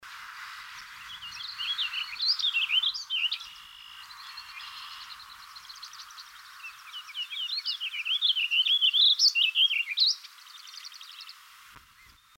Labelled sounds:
Warbling Vireo (Vireo gilvus)
- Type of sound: song
- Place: Little Glen Park, Leelanau County, Michigan, United States
- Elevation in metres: 180
- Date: 2016-05-30 10:30